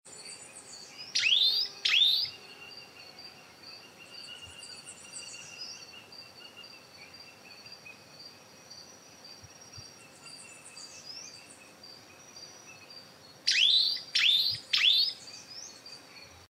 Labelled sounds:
Black-capped Foliage-gleaner (Philydor atricapillus)
- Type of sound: alarm call
- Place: Rio Preto, Itanhaém, São Paulo, Brazil
- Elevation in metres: 20
- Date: 2016-12-22 09:30